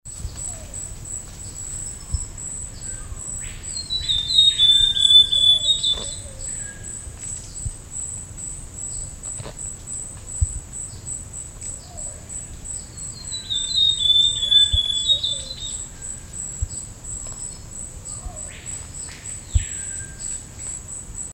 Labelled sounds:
Amazonian Grosbeak (Cyanoloxia rothschildii)
- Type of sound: song
- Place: Iwokrama River Lodge, Turtle Moutain, Guyana
- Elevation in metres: 100
- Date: 2012-01-22 11:00
- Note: Iwokrama River Lodge, Turtle Mt